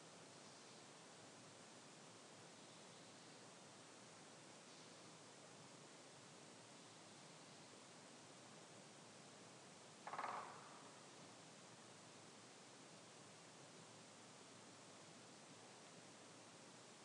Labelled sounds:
White-backed Woodpecker (Dendrocopos leucotos)
- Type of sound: drumming